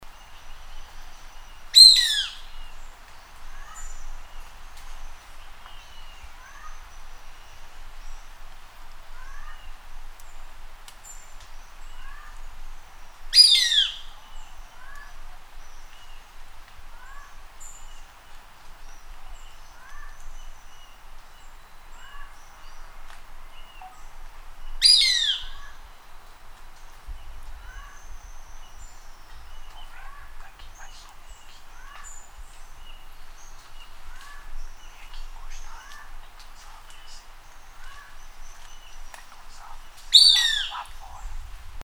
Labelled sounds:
Crane Hawk (Geranospiza caerulescens)
- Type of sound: canto
- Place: Parque das Trilhas, Guaramiranga-CE, Ceará, Brazil
- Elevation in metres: 880
- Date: 2014-06-14 11:10
- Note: perch-height:10m; distance to observer:15m; habitat:Mata Úmida; recorder:Sony PCM-M10; microphone:Sennheiser ME-066; weather:Nublado